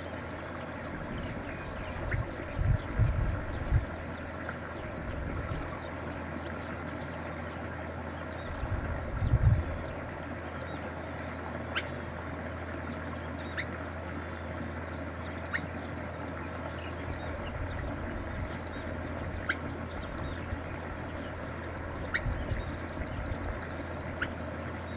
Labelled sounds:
White-breasted Waterhen (Amaurornis phoenicurus)
- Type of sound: call